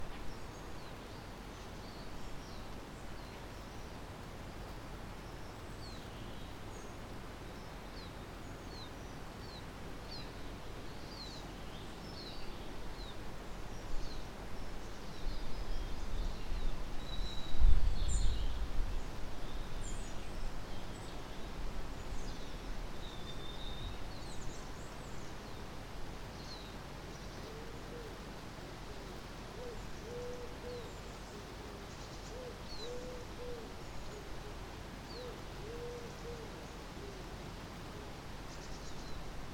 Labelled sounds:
Eurasian Siskin (Spinus spinus)
- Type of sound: flight call
- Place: Great Britain (near London), Greater London, England, United Kingdom
- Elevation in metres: 70
- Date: 2020-09-20 07:00